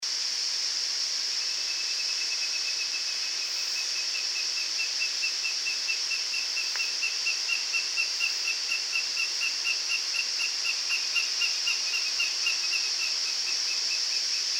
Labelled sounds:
Narino Tapaculo (Scytalopus vicinior)
- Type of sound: song
- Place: Montezuma Peak Road, Pueblo Rico, Risaralda, W Andes - Tatama National Park, Colombia
- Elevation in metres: 1600
- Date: 2012-04-23 07:47